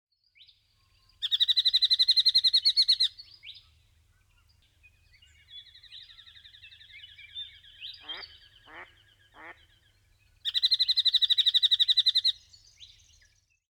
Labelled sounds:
White-plumed Honeyeater (Ptilotula penicillata)
- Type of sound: call
- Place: Mount Wood Homestead area, Sturt NP, New South Wales, Australia
- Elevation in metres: 130
- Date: 2020-08-29 07:00